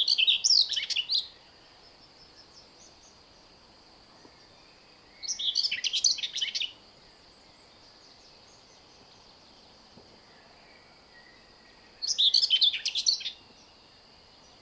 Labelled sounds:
Common Whitethroat (Curruca communis)